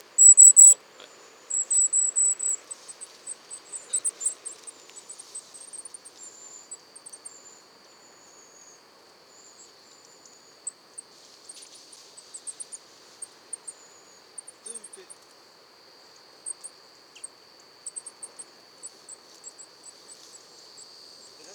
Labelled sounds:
Goldcrest (Regulus regulus)
- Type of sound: flight call
- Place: Lège-Cap-Ferret, Gironde, Nouvelle-Aquitaine, France
- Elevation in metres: 10
- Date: 2022-11-27 09:00